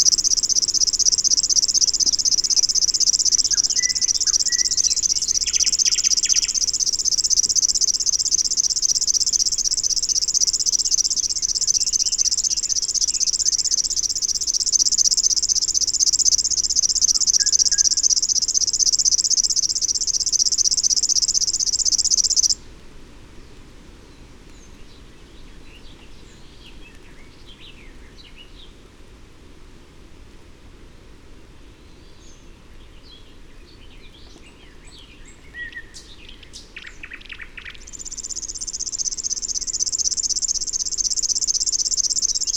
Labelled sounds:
River Warbler (Locustella fluviatilis)
- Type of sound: song